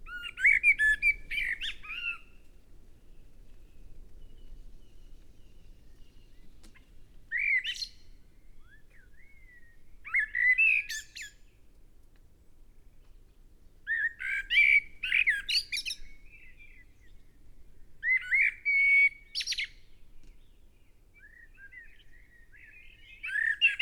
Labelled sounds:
Common Blackbird (Turdus merula)
- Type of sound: song